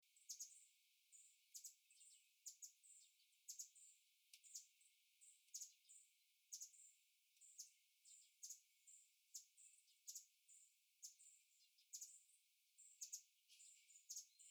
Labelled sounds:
Red Fody (Foudia madagascariensis)
- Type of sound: alarm call, call
- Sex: female, male
- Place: Le Tampon, France
- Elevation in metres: 500
- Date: 2014-12-29 14:00
- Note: City garden. Both adults are close to their two fledged young